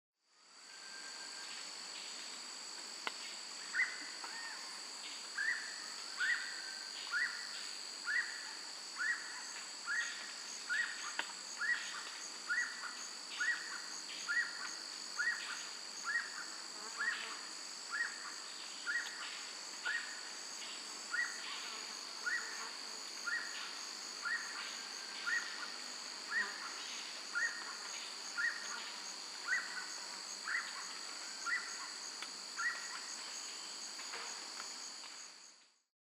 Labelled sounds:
Black-bellied Cuckoo (Piaya melanogaster)
- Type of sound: call
- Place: Reserva Florestal Adolpho Ducke, Manaus, Amazonas, Brazil
- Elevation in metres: 80
- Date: 2014-07-17 10:00